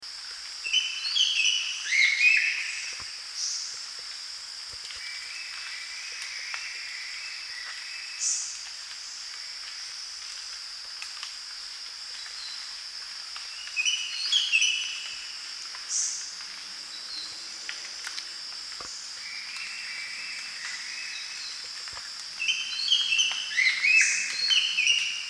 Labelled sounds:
Piping Crow (Corvus typicus)
- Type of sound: call
- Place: Sulawesi, Lore Lindu, Danau Tambing, Indonesia
- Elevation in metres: 1700
- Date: 2017-08-04 11:25